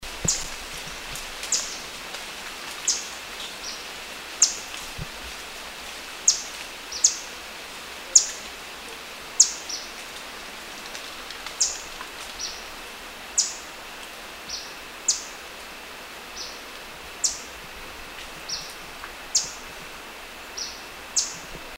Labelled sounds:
American Redstart (Setophaga ruticilla)
- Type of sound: call
- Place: Biotopo Cerro Cahui, Peten, Guatemala
- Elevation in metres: 320
- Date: 2013-03-11 15:00
- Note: Female plumaged bird moving about mid canopy in open, dry forest